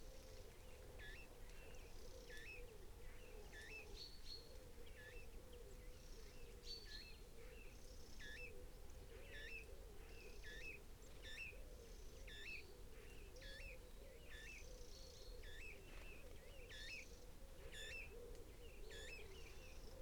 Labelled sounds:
Eurasian Bullfinch (Pyrrhula pyrrhula)
- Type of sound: call
- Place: Ryedale District (near West Lutton), North Yorkshire, England, United Kingdom
- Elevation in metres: 100
- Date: 2015-09-14 07:47
- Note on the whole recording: Bullfinch calls ... not filtered ... parabolic ... family party of five birds